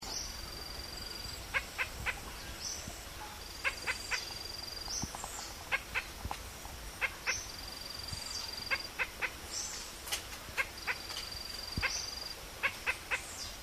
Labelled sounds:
Cabanis's Spinetail (Synallaxis cabanisi)
- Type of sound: song
- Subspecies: cabanisi
- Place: Villa Rica area, Pasco, Peru
- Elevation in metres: 1500
- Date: 2008-05-05 10:00
- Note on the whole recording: possibly same bird as in XC20678